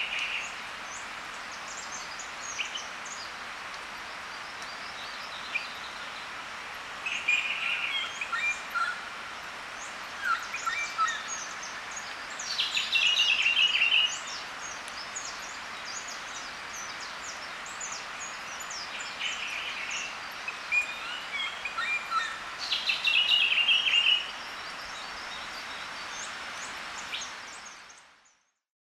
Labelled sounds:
Slaty Robin (Peneothello cyanus)
- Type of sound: song